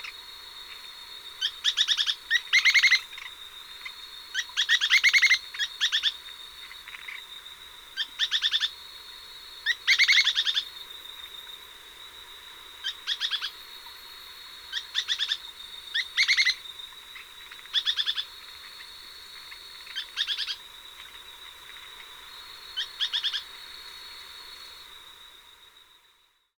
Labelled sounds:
Spix's Spinetail (Synallaxis spixi)
- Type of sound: song